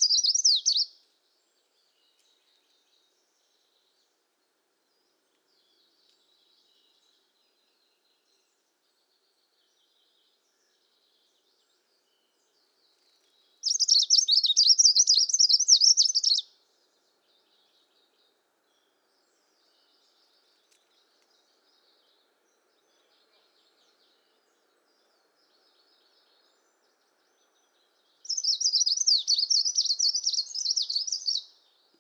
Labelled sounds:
Two-barred Warbler (Phylloscopus plumbeitarsus)
- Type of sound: song